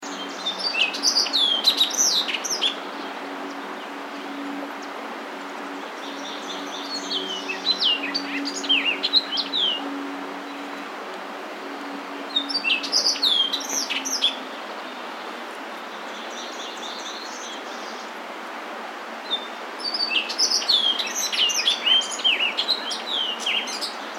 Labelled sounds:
Orchard Oriole (Icterus spurius)
- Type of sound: song
- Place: White Rocks/Dry Creek Trail Area, Boulder County, Colorado, United States
- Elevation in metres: 1500
- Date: 2014-06-15 09:15
- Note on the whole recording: Short sample of bird singing from cottonwood near Dry Creek, about 25m from mic. Stream noise below 200 Hz filtered